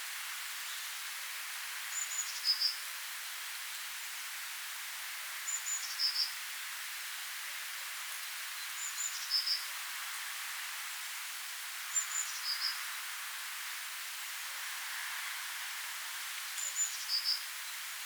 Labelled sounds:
Eurasian Blue Tit (Cyanistes caeruleus)
- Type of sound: song